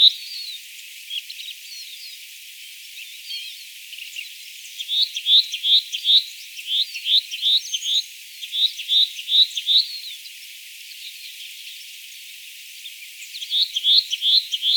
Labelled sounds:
Sombre Tit (Poecile lugubris)
- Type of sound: song